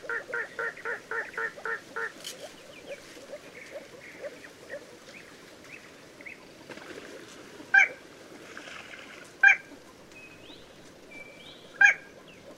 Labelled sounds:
Little Crake (Zapornia parva)
- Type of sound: song